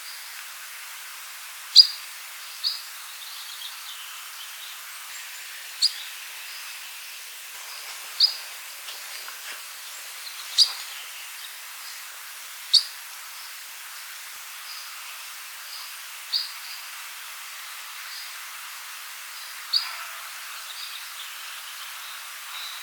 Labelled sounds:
European Pied Flycatcher (Ficedula hypoleuca)
- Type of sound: call
- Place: Hyères, Var, Provence-Alpes-Côte d'Azur, France
- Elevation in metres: 40
- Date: 2017-04-26 08:00